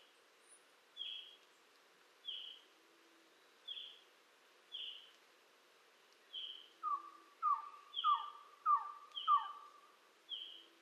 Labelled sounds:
Mountain Trogon (Trogon mexicanus)
- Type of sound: song